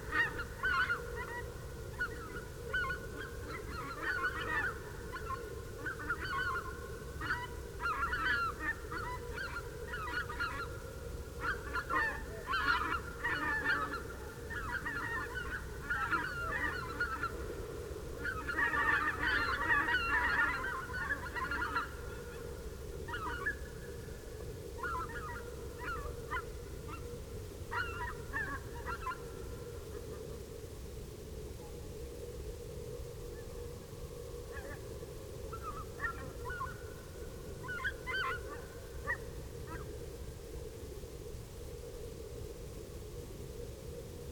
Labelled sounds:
Greater White-fronted Goose (Anser albifrons)
- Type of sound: nocturnal flight call